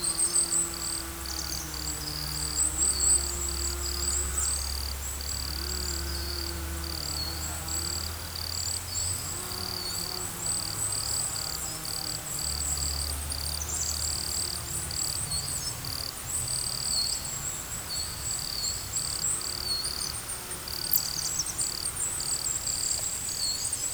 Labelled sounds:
Wood Cricket (Nemobius sylvestris)
- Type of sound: calling song